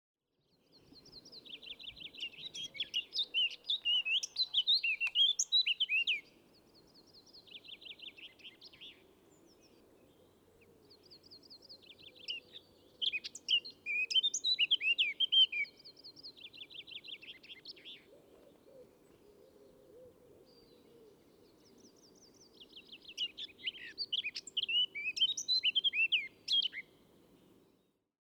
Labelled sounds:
Eurasian Blackcap (Sylvia atricapilla)
- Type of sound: song
- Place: Helgøya, Ringsaker, Hedmark, Norway
- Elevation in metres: 280
- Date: 2018-05-06 08:16